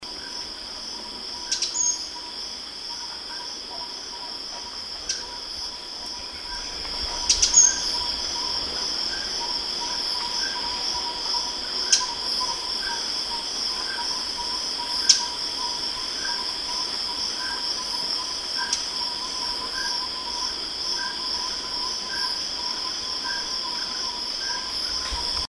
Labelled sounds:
Yellow-footed Flycatcher (Muscicapa sethsmithi)
- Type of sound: call
- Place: Mount Cameroon, Cameroon
- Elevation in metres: 1100
- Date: 2012-03-27
- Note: Two grey flycatchers seen from below so I couldn't see their feet but this doesn't sound like Little Grey and Little Grey is a lowland forest species, any comments welcome. Probably about 20-30ft off the ground well below the canopy